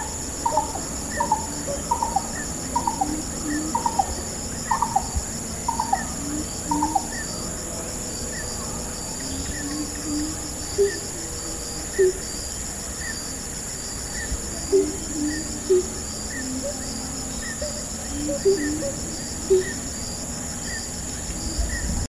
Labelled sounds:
Lesser Coucal (Centropus bengalensis)